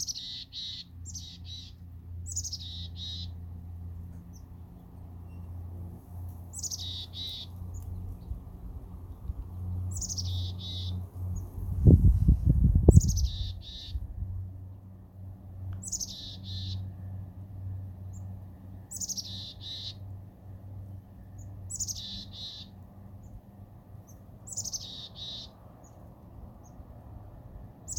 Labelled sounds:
Mountain Chickadee (Poecile gambeli)
- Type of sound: call